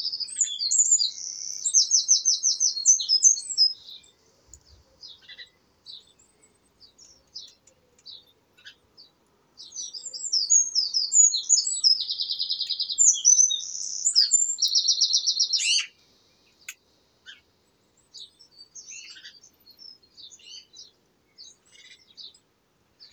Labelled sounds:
Eurasian Wren (Troglodytes troglodytes)
- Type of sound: song